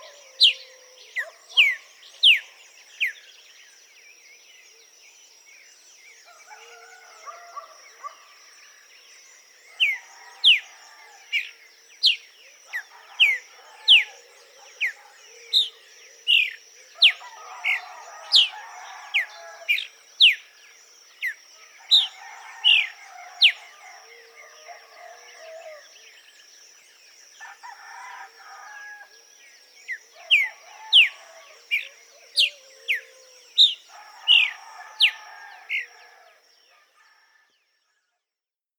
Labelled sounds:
Streaked Saltator (Saltator striatipectus)
- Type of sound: song